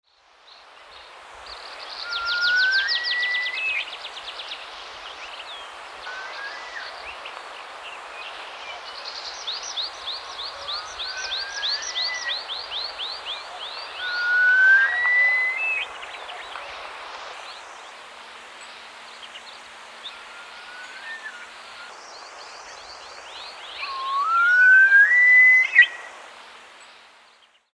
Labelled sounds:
Himalayan Snowcock (Tetraogallus himalayensis)
- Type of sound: call
- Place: Bolshoi Almatinskiy, Kazakhstan
- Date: 2001-05-19